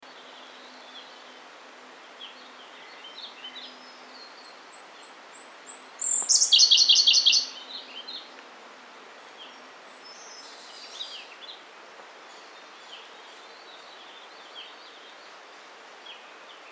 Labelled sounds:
Indian Blue Robin (Larvivora brunnea)
- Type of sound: song
- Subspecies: brunnea
- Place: Zangjialou, Jiuzhaigou National Park, Sichuan, China
- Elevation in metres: 2400
- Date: 2013-06-05 07:36
- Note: Same bird as on XC161090 giving a single natural song phrase (no playback)